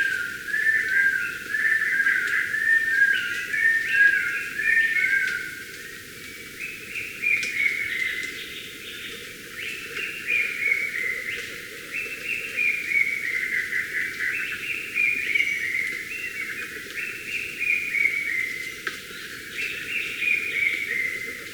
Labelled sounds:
Barred Long-tailed Cuckoo (Cercococcyx montanus)
- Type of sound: song